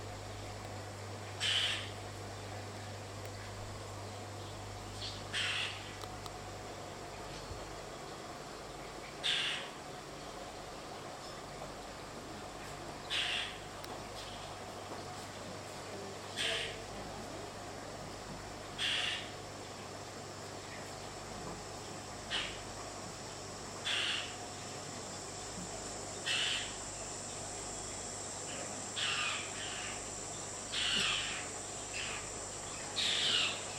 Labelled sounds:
Apostlebird (Struthidea cinerea)
- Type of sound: call
- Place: Chillagoe, Queensland, Australia
- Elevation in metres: 360
- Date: 2020-01-04 13:30
- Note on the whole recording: A single bird scolding as it walked about the cafe, later joined by a second